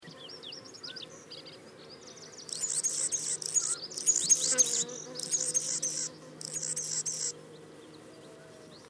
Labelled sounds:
Anna's Hummingbird (Calypte anna)
- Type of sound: song
- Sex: male
- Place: Blue Ridge Rd, Solano County, California, United States
- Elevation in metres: 750
- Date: 2023-05-19 07:53